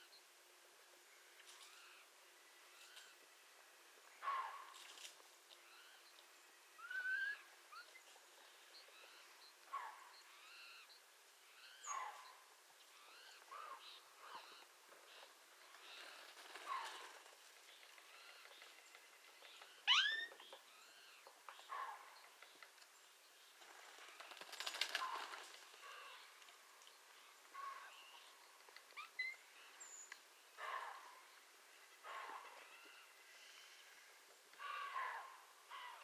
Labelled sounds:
Eared Quetzal (Euptilotis neoxenus)
- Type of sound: call